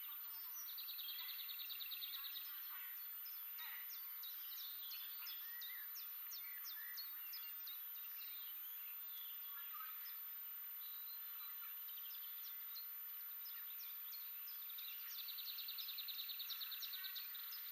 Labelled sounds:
Lesser Whitethroat (Curruca curruca)
- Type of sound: song
- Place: Fishers Green, Lea Valley Park, United Kingdom
- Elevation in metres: 20
- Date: 2020-05-30 08:00